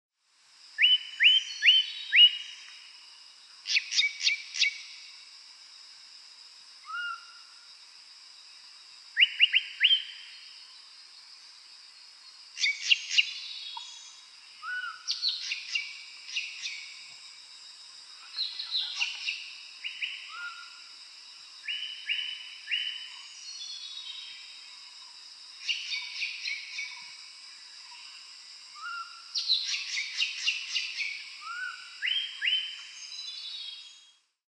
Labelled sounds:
Bronzed Drongo (Dicrurus aeneus)
- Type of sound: song
- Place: Base of Old road to Fraser's Hill. The Gap, Pahang, Malaysia
- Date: 2014-05-27 09:30